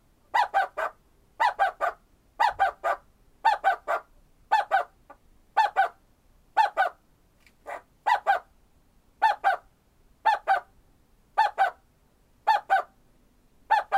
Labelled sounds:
Oriental Cuckoo (Cuculus optatus)
- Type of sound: song